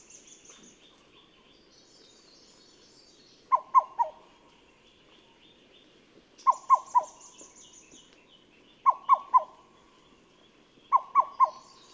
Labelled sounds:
Madagascar Cuckoo (Cuculus rochii)
- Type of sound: song